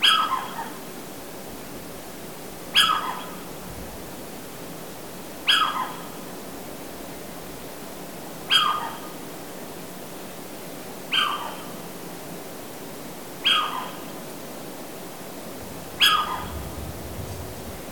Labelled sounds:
Little Owl (Athene noctua)
- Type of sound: call